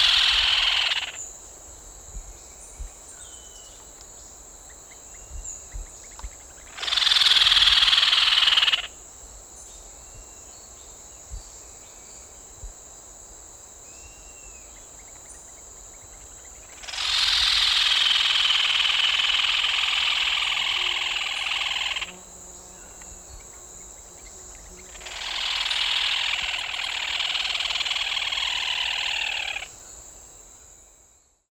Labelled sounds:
White-throated Crake (Laterallus albigularis)
- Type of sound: song